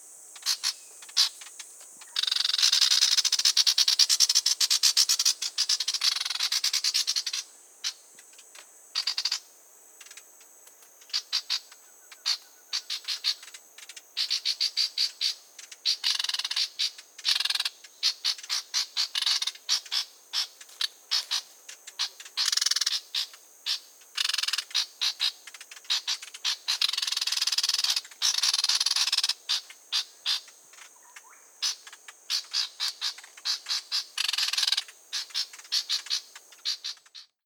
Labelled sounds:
Bay Wren (Cantorchilus nigricapillus)
- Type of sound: call
- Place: Achiote Road, Colón, Panama
- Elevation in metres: 40
- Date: 2019-01-26 10:00